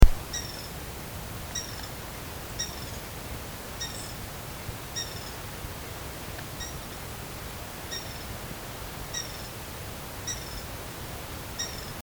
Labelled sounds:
Brazilian Ruby (Clytolaema rubricauda)
- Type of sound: call
- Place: Rio de Janeiro; Serra do Orgaos NP, Brazil
- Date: 1993-04-15
- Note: Previously published on AVoCet as AV9191. Certainty: 100%. ID determined by: not seen; matches XC cuts. GPS: GeoHack